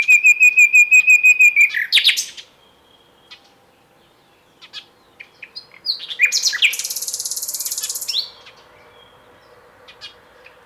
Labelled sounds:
Common Nightingale (Luscinia megarhynchos)
- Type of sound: song